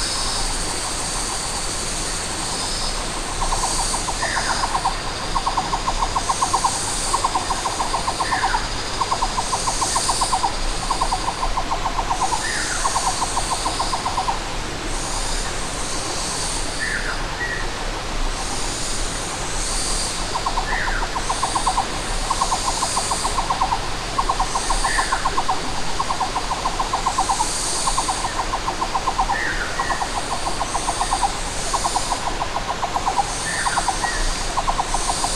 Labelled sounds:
Chinese Barbet (Psilopogon faber)
- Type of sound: song